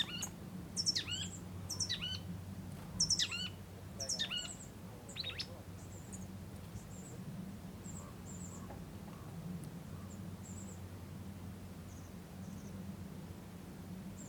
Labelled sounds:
Oak Titmouse (Baeolophus inornatus)
- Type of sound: song